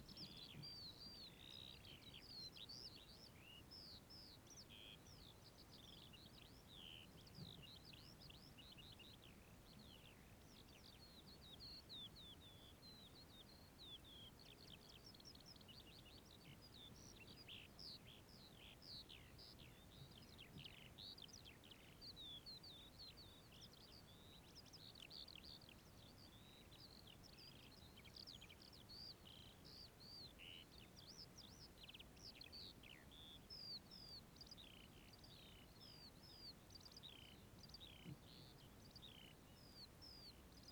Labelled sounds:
Eurasian Skylark (Alauda arvensis)
- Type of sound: song